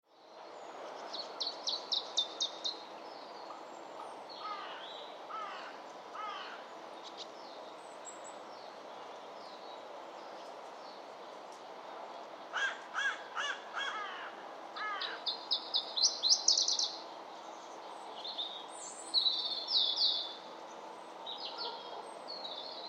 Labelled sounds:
Iberian Chiffchaff (Phylloscopus ibericus)
- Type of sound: song
- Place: Sisalde, Ames, A Coruña, Galicia, Spain
- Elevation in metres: 30
- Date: 2022-03-07 16:30
- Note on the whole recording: Full song with variations